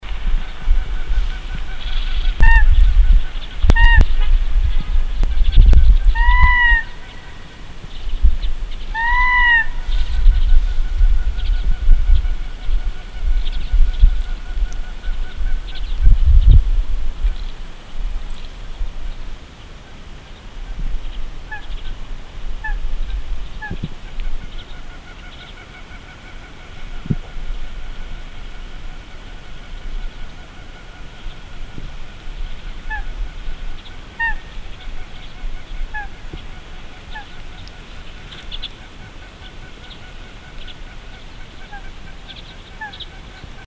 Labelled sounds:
Great Grebe (Podiceps major)
- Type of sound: call, song
- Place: Lapataia, Ushuaia, Tierra del Fuego, Argentina
- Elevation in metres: 20
- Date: 2005-01-06 10:00
- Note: Upland goose calling babies in the background I think